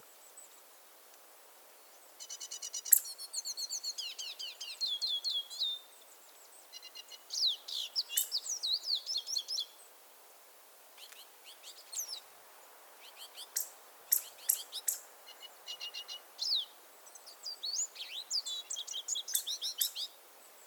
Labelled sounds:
Lesser Goldfinch (Spinus psaltria)